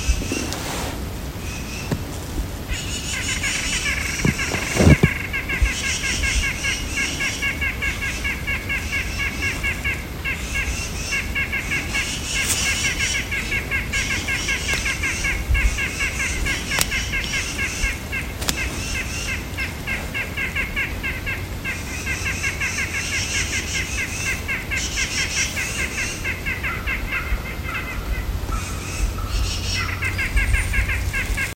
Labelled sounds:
Tufted Titmouse (Baeolophus bicolor)
- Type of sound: alarm call